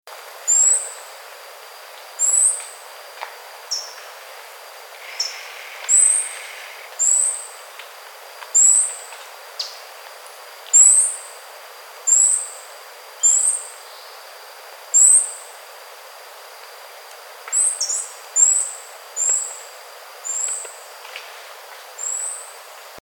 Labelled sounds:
Paradise Tanager (Tangara chilensis)
- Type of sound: call
- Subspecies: caelicolor
- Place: La Escalera, Sierra de Lema, Bolívar, Venezuela
- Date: 2007-01-01 14:30
- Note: given by a lone individual seperate from a flock